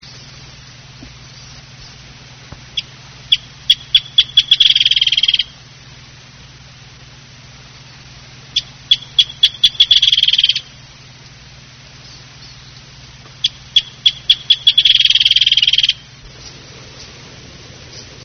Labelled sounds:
Wrentit (Chamaea fasciata)
- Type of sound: song
- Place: Mount Diablo, Contra Costa county, CA, United States
- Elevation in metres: 1000
- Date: 1976-05-15 08:30